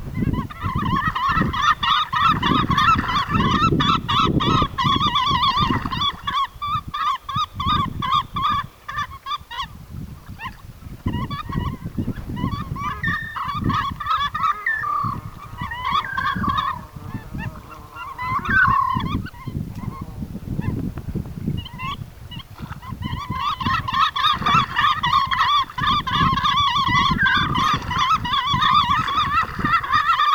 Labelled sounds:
Hooded Grebe (Podiceps gallardoi)
- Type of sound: call
- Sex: female, male
- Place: R19-Strobel Plateau, Santa Cruz, Argentina
- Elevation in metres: 1000
- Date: 2019-02-01 17:00
- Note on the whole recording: Two pairs fighting over an under construction nest platform about 30ft away. Fighting was much more aggressive than normal with numerous physical attacks initiated by the two main aggressors